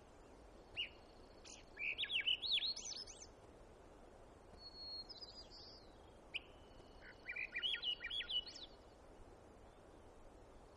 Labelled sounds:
Swainson's Thrush (Catharus ustulatus)
- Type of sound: song